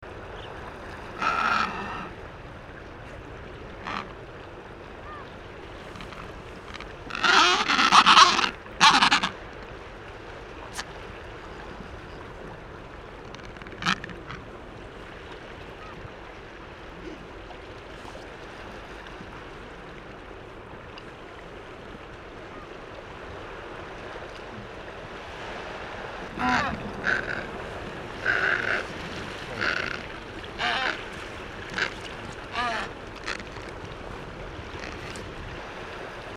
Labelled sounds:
Adelie Penguin (Pygoscelis adeliae)
- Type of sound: call
- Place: Brown Bluff, Antarctica
- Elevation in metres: 110
- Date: 2015-02-18 09:45